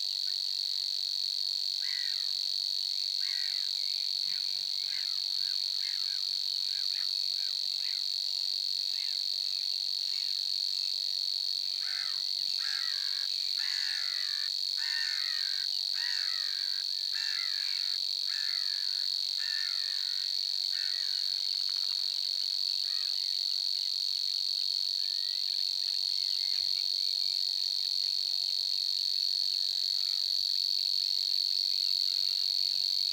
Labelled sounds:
Savi's Warbler (Locustella luscinioides)
- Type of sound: song